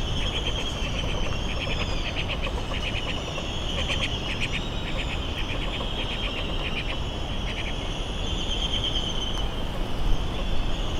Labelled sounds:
Laysan Duck (Anas laysanensis)
- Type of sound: call